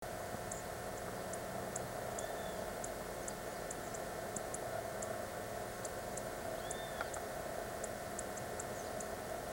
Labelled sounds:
Blue-black Grassquit (Volatinia jacarina)
- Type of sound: call
- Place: Colônia São José - Turuçu, Rio Grande do Sul, Brazil
- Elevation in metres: 115
- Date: 2005-06-12 11:34